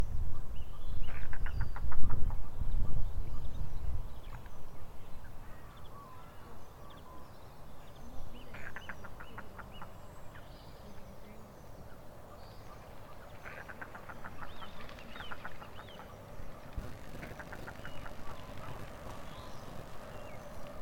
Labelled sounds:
Common Merganser (Mergus merganser)
- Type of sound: call
- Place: Great Britain (near Falkirk), Falkirk, Scotland, United Kingdom
- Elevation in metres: 10
- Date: 2022-02-27 11:00